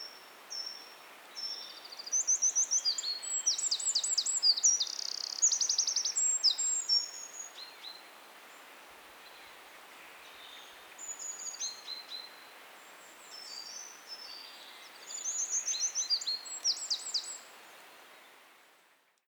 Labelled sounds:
Eurasian Wren (Troglodytes troglodytes)
- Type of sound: song